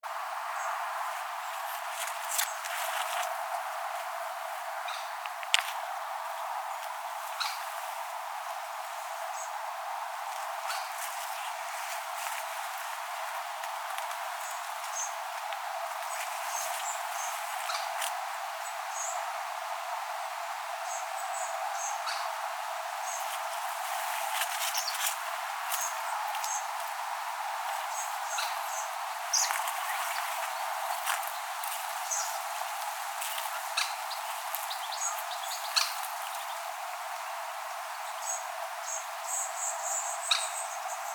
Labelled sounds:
Common Moorhen (Gallinula chloropus)
- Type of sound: alarm call
- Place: Cheboksary, gorod Cheboksary, Республика Чувашская - Чувашия, Russian Federation
- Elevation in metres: 190
- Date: 2014-07-18 14:30